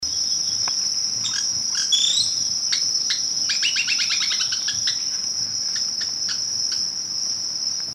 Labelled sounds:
Black-and-white Tody-Flycatcher (Poecilotriccus capitalis)
- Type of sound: duet
- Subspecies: capitalis
- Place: Napo: 3 km NW Guagua Sumaco, Ecuador
- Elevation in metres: 1260
- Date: 1996-08-26